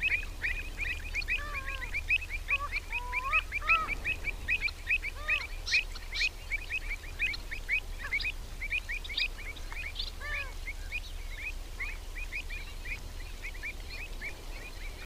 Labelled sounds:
Pied Avocet (Recurvirostra avosetta)